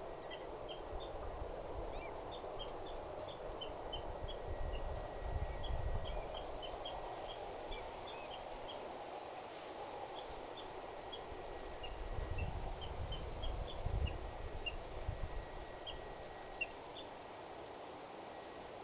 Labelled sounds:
Water Rail (Rallus aquaticus)
- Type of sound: call